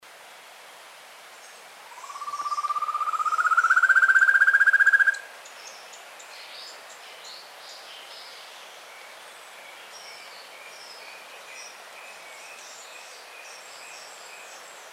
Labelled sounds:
Rufous-tailed Antthrush (Chamaeza ruficauda)
- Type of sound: song
- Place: Pedra Redonda, São Francisco Xavier, São José dos Campos, São Paulo, Brazil
- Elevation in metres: 1850
- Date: 2018-12-02 06:15
- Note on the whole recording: DCB 753-3